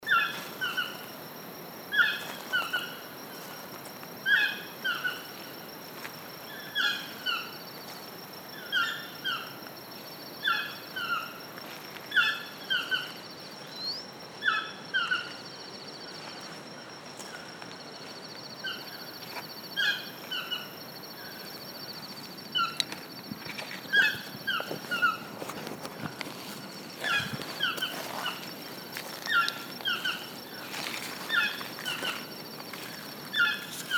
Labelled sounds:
Yellow-throated Toucan (Ramphastos ambiguus)
- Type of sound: song
- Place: Vía Antigua a Neiva, Mirador de los tucanes, Colombia
- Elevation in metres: 1300
- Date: 2019-11-22 15:30